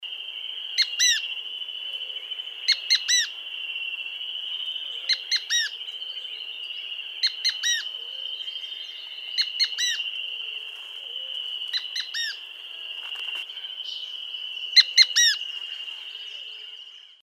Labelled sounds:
Rusty-headed Spinetail (Synallaxis fuscorufa)
- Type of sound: song
- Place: RNA El Dorado, Sierra de Santa Marta, Magdalena, Colombia
- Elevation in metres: 1960
- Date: 2012-04-14 07:41
- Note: Low bushes in open area near montane forest. After playback